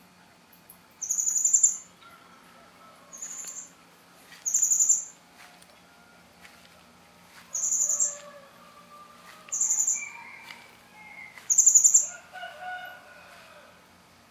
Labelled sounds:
Ferruginous Pygmy Owl (Glaucidium brasilianum)
- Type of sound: call, song
- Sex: female, male
- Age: adult
- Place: Reserva do Setor Sítio de Recreio Caraíbas-Goiânia, Goiás, Brazil
- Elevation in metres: 750
- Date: 2021-11-26 5:11
- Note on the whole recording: Casal se comunicando